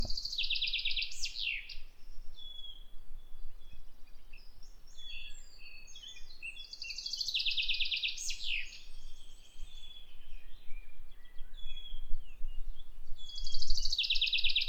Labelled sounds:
Common Chaffinch (Fringilla coelebs)
- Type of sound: song
- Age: adult
- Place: Dubrava, Brescki rajon, Brest Region, Belarus
- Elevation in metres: 160
- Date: 2021-05-13 08:37
- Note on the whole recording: Who might be in background of the recording (first 25 seconds). May be Willow Tit (Parus montanus)?